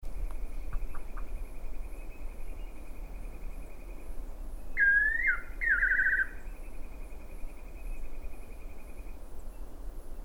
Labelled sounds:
Black-shouldered Nightjar (Caprimulgus nigriscapularis)
- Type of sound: song
- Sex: male
- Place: Babanki, Mezam, Northwest, Cameroon
- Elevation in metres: 2100
- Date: 2015-11-21 20:00